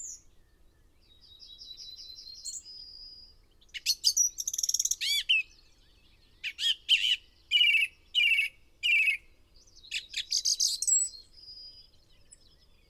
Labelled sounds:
Song Thrush (Turdus philomelos)
- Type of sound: song